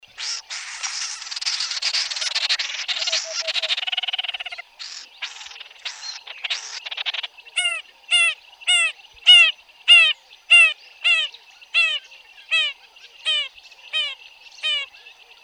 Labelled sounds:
Acacia Pied Barbet (Tricholaema leucomelas)
- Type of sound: duet
- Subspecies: australis
- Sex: female, male
- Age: adult
- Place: Eastern cape - Exact location uncertain, South Africa
- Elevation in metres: 250
- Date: 1965-04-16 09:00